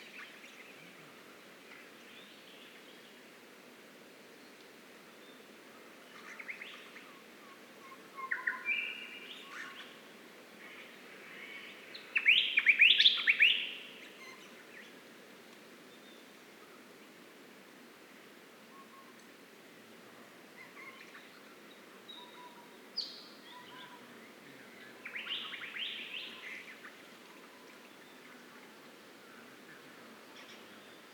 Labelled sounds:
White-plumed Honeyeater (Ptilotula penicillata)